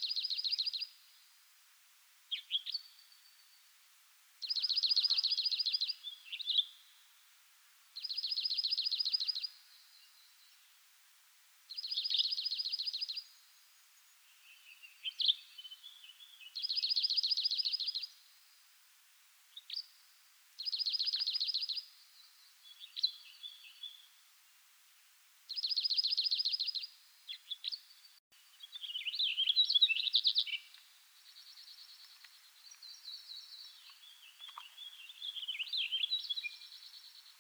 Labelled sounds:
Cassin's Finch (Haemorhous cassinii)